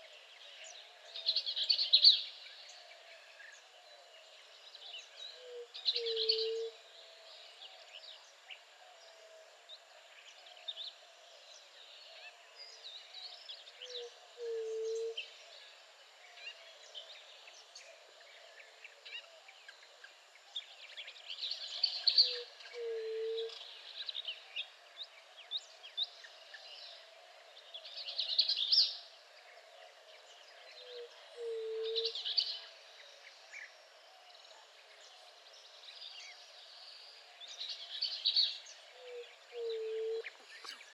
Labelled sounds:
Bell's Vireo (Vireo bellii)
- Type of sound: song